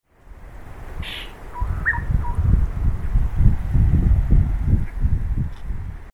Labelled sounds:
Slate-colored Boubou (Laniarius funebris)
- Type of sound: call
- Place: Naasa Hablood, Hargeisa, Somaliland, Somalia
- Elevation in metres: 1260
- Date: 2010-12-17 10:00